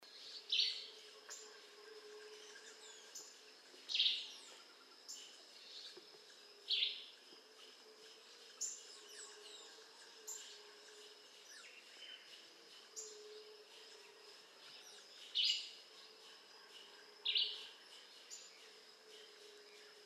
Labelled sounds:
Yellow-green Vireo (Vireo flavoviridis)
- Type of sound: song
- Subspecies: hypoleucus
- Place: Arroyo La Aduana, Álamos, Sonora, Mexico
- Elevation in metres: 500
- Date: 2018-07-23 06:51